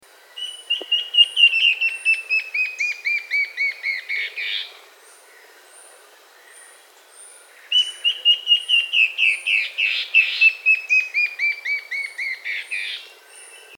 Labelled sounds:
Imeri Warbling Antbird (Hypocnemis flavescens)
- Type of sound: duet, song
- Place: Rio Caura south of Maripa, Bolivar, Venezuela
- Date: 2007-01-04 10:30